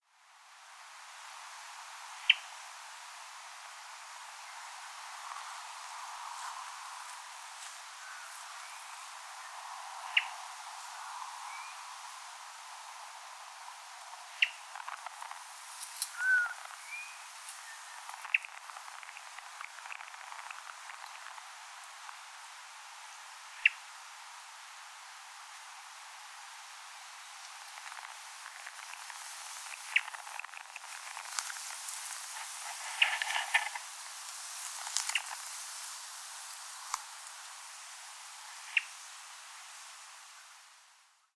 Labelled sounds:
Graceful Honeyeater (Microptilotis gracilis)
- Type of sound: song
- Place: Portland Roads Rd, Cape York, Queensland, Australia
- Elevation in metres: 90
- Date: 2013-07-21 11:00
- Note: Along the Portland Roads Rd to Iron Range NP. Pied Currawong is calling in the background, most clearly around 0:15. See also XC157217. Recording slightly modified: high pass filter (< 1000 Hz), noise removal, amplified Habitat: tropical woodland